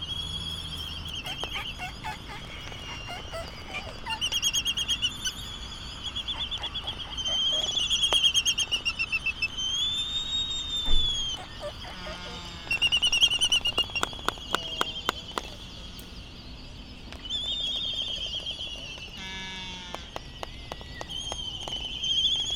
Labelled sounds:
Laysan Albatross (Phoebastria immutabilis)